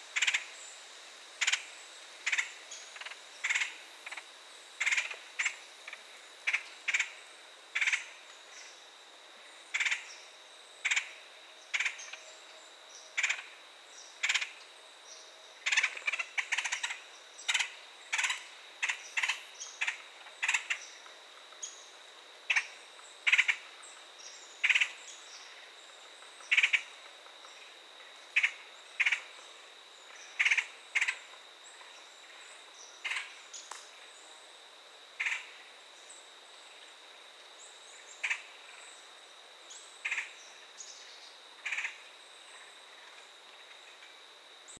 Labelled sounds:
Red-headed Woodpecker (Melanerpes erythrocephalus)
- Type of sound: call